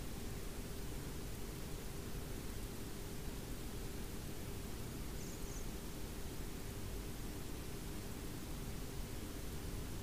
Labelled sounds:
Common Blackbird (Turdus merula)
- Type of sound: nocturnal flight call
- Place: Roosendaal, Roosendaal, Noord-Brabant, Netherlands
- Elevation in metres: 10
- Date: 2020-10-02 05:53
- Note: Vogeltrek. Opname is niet aangepast